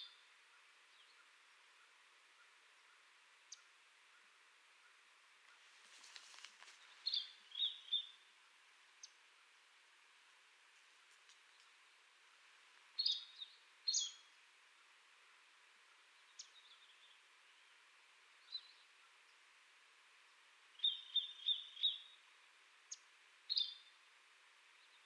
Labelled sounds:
Buff-breasted Flycatcher (Empidonax fulvifrons)